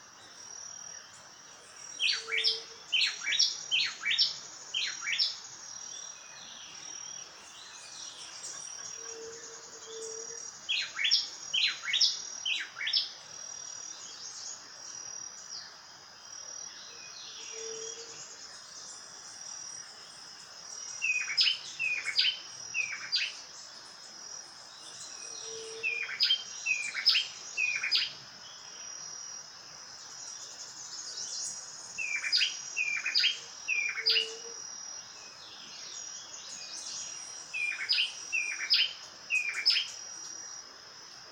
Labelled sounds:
Bay Wren (Cantorchilus nigricapillus)
- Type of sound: song
- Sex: female, male
- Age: adult
- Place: El Valle de Antón, Coclé Province, Panama
- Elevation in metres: 600
- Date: 2021-08-12 06:33
- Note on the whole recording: A pair singing by a creek